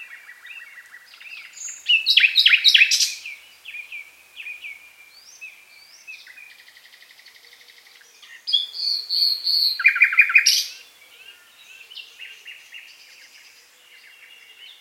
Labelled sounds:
Common Nightingale (Luscinia megarhynchos)
- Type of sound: song